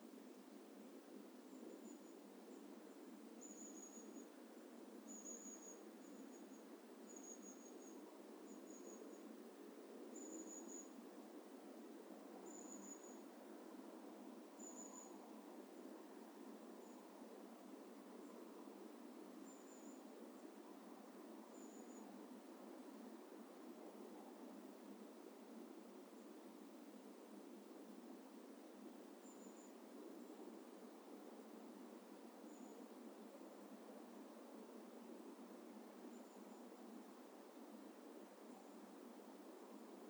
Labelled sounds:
Long-tailed Tit (Aegithalos caudatus)
- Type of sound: alarm call, call
- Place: Bobingen / Schwettinger -in Bayern, Germany
- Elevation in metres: 516
- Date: 2020-11-08